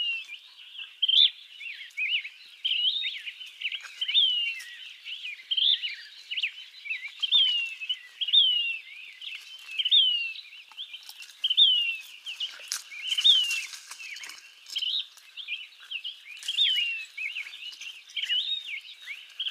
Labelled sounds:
Say's Phoebe (Sayornis saya)
- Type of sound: dawn song